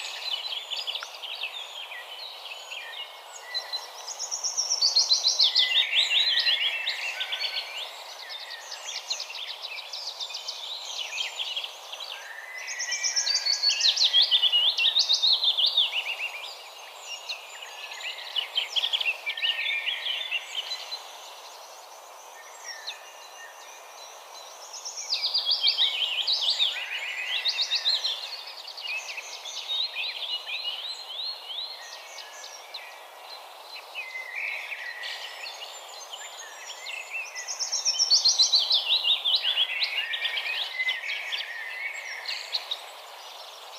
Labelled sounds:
Willow Warbler (Phylloscopus trochilus)
- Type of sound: song